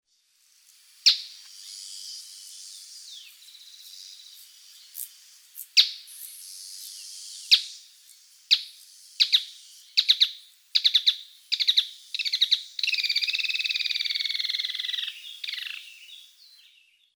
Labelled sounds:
Ash-colored Tapaculo (Myornis senilis)
- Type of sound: song
- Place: Napo: 'Cabañas San Isidro', 1-2 km SW Cosanga, Ecuador
- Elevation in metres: 2050